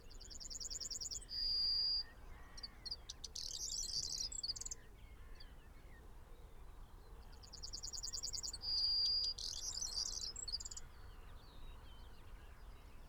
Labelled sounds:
Corn Bunting (Emberiza calandra)
- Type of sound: song
- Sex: male
- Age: adult
- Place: Ryedale District, North Yorkshire, England, United Kingdom
- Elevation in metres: 90
- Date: 0202-03-16 07:24
- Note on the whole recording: Corn bunting song ... parabolic with dpa 4060s to MixPre 3 ... not filtered ... background noise